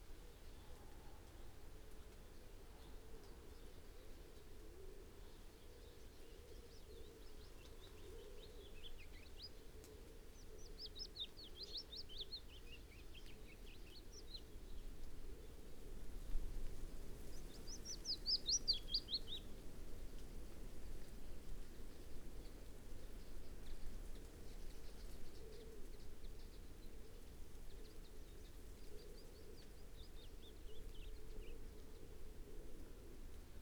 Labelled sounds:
Willow Warbler (Phylloscopus trochilus)